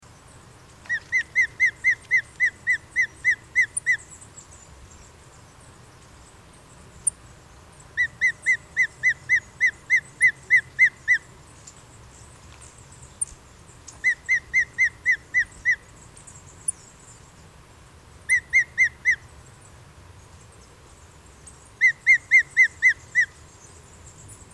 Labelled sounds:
Smoky Bush Tyrant (Myiotheretes fumigatus)
- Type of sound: call
- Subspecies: fumigatus
- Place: Yanacocha reserve, Pichincha, Ecuador
- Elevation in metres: 3300
- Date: 2010-07-18 09:00